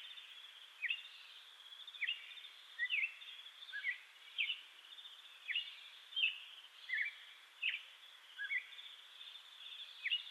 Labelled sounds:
Hepatic Tanager (Piranga hepatica)
- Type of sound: song